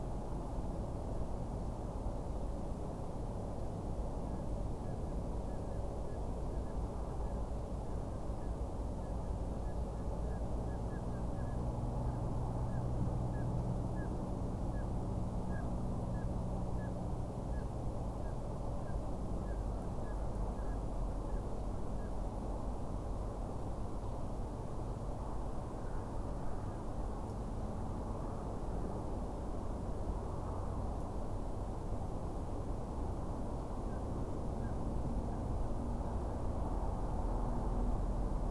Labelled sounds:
Common Scoter (Melanitta nigra)
- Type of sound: nocturnal flight call
- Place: Great Britain (near Huddersfield), West Yorkshire, England, United Kingdom
- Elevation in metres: 150
- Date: 2022-04-02 00:13